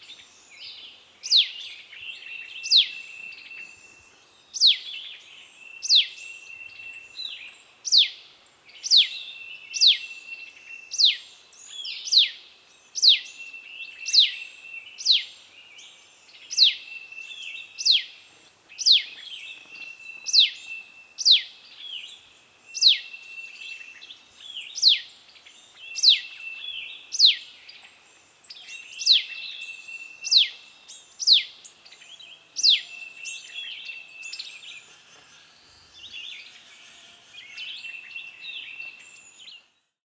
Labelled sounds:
Hutton's Vireo (Vireo huttoni)
- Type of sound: song